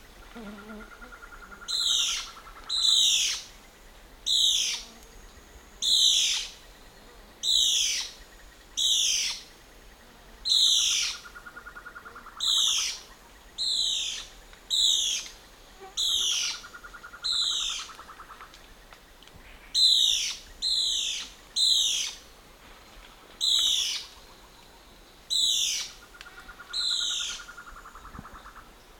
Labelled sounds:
Black-spotted Bare-eye (Phlegopsis nigromaculata)
- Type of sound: call
- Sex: female, male
- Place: Palestina, Baures, Itenez, Beni Department, Bolivia
- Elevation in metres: 170
- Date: 2020-11-03 14:07
- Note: Male and female communicating, natural